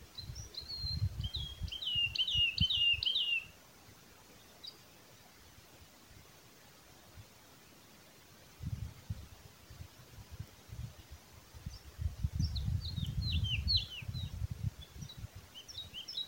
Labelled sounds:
Woodlark (Lullula arborea)
- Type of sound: song